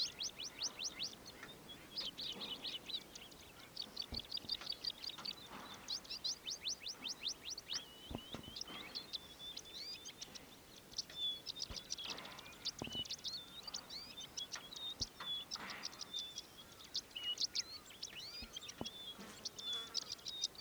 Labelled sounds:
Melodious Lark (Mirafra cheniana)